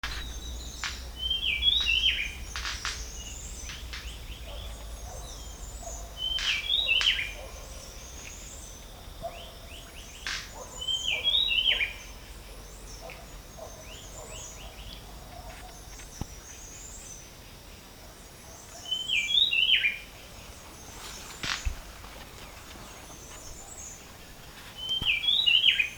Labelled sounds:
Speckle-breasted Wren (Pheugopedius sclateri)
- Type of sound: song
- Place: La Vega, Vereda La Libertad (Cundinamarca-Colombia), Colombia
- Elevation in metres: 1600
- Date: 2011-12-31 08:00